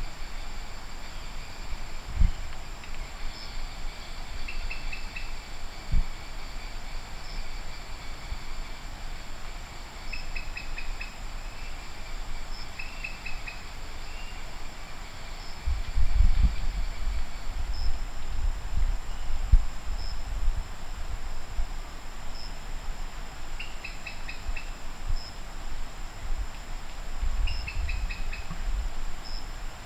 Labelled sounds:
Long-crested Pygmy Tyrant (Lophotriccus eulophotes)
- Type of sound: song